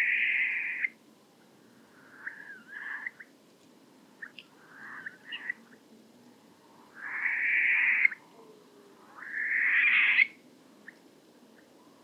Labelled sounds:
Eurasian Stone-curlew (Burhinus oedicnemus)